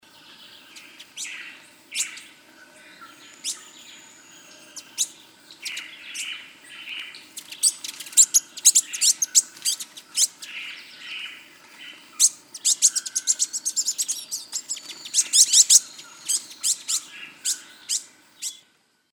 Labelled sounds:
Green-headed Tanager (Tangara seledon)
- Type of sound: call
- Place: Ubatuba, SP. Folha Seca, Brazil
- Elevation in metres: 30
- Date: 2001-09-09 07:39
- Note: Humid forest on the foothills of the coastal escarpment. Three or four birds in the upper story